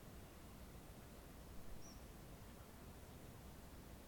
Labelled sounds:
Tree Pipit (Anthus trivialis)
- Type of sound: call, nocturnal flight call
- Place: Amersfoort, Amersfoort, Utrecht, Netherlands
- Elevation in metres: 10
- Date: 2022-09-05 04:15
- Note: Recording in garden at night